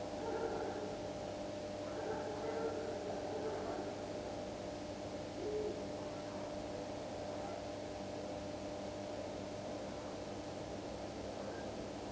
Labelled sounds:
Eurasian Eagle-Owl (Bubo bubo)
- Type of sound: nocturnal flight call
- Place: Aljarafe (near Sanlúcar la Mayor), Sevilla, Andalucía, Spain
- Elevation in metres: 140
- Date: 2023-03-29 00:30
- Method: in the hand